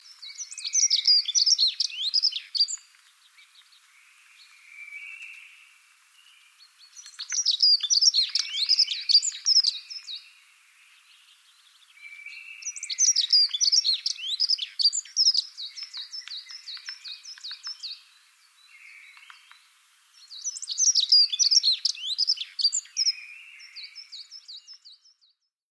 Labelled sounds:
Dunnock (Prunella modularis)
- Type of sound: song
- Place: Grünenbergpass, Bern, Switzerland
- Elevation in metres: 1600
- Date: 2017-04-24 10:00